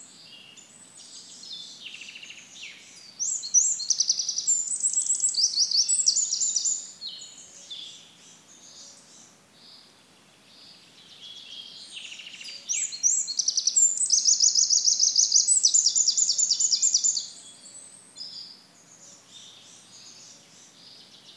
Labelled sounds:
Eurasian Wren (Troglodytes troglodytes)
- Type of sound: song